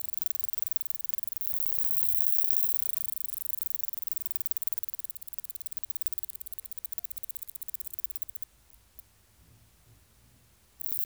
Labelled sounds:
Eurasian meadow katydid (Conocephalus dorsalis)
- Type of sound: calling song